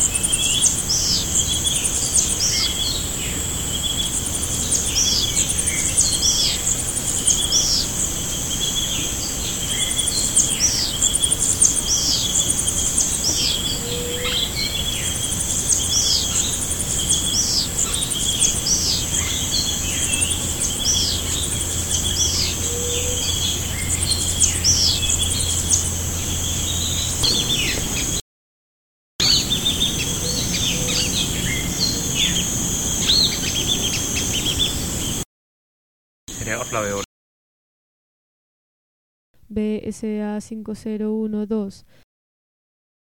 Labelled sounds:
Bananaquit (Coereba flaveola)